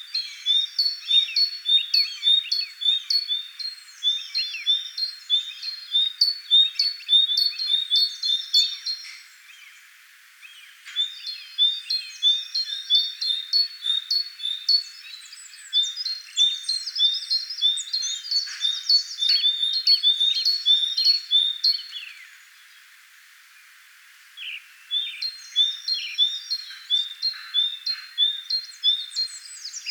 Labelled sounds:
Great Tit (Parus major)
- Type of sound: song